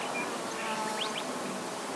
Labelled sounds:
Curve-billed Thrasher (Toxostoma curvirostre)
- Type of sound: call
- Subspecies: palmeri
- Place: Desert Beeline Highway, Maricopa County, Arizona, United States
- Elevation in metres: 650
- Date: 2015-04-28 07:30